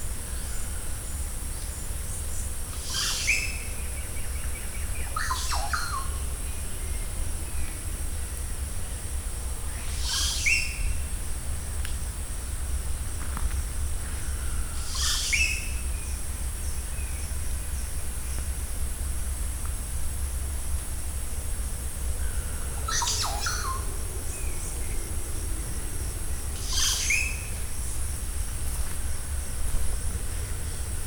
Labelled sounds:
Yellow-rumped Cacique (Cacicus cela)
- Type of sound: song